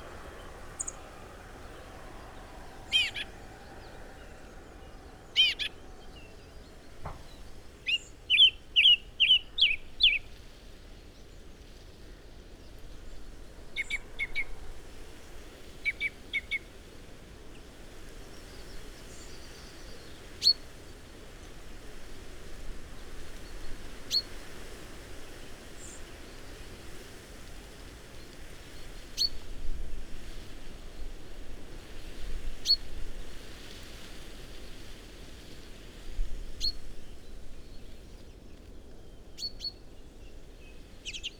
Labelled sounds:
Song Thrush (Turdus philomelos)
- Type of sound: song